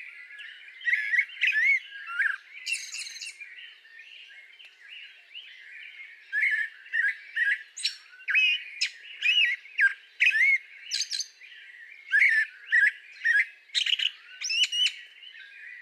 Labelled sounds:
Rufous-backed Thrush (Turdus rufopalliatus)